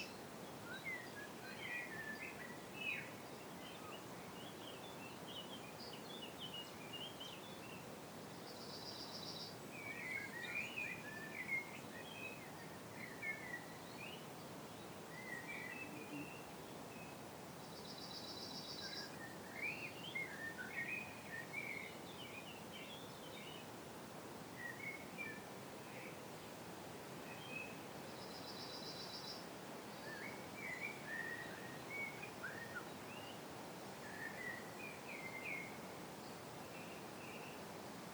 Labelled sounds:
Common Blackbird (Turdus merula)
- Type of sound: song